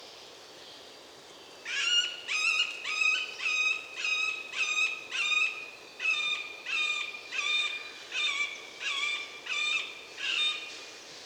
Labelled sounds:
Middle Spotted Woodpecker (Dendrocoptes medius)
- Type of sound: song
- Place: Ville-d'Avray, Hauts-de-Seine, Île-de-France, France
- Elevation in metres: 130
- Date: 2020-03-28 10:00